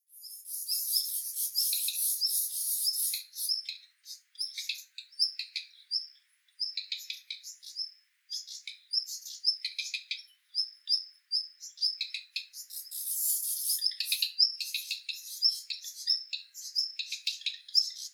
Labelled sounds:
Black Redstart (Phoenicurus ochruros)
- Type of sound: alarm call, call
- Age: juvenile
- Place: Marnheim, Rheinland-Pfalz, Germany
- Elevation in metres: 280
- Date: 2017-06-03 14:25